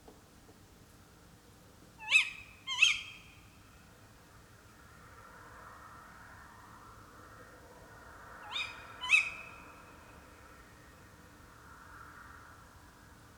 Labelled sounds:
Tawny Owl (Strix aluco)
- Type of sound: call